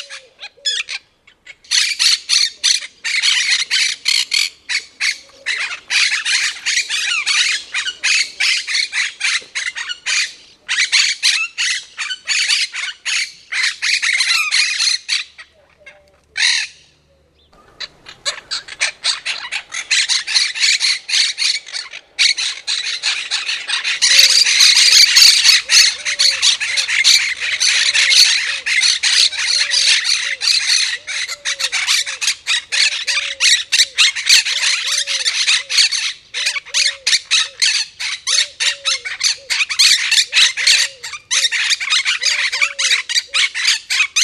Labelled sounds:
Monk Parakeet (Myiopsitta monachus)
- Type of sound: call